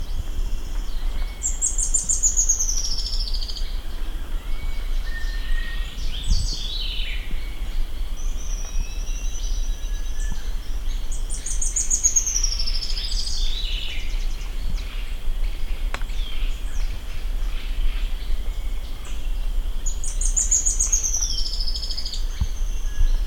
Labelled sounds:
Ash-browed Spinetail (Cranioleuca curtata)
- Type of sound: song
- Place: Huicungo, Mariscal Cáceres Province, San Martin, Peru
- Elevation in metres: 2200
- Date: 2022-07-15 07:00